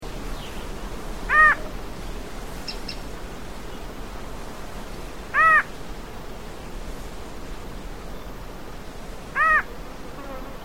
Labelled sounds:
Variable Antshrike (Thamnophilus caerulescens)
- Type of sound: call
- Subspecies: aspersiventer
- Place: Along road down to the Río Khatu; near Inquisivi, La Paz, Bolivia
- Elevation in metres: 2050
- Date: 1994-02-01 10:30
- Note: A male. Responded to another bird